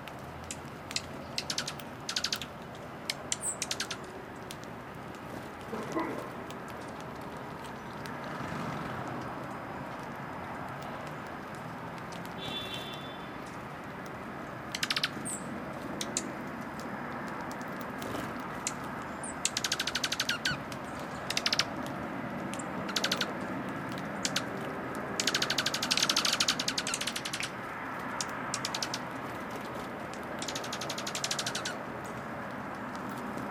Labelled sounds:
Dark-eyed Junco (Junco hyemalis)